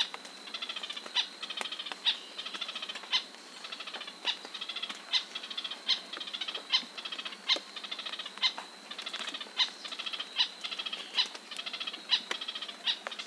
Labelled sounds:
Rufous-capped Spinetail (Synallaxis ruficapilla)
- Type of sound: song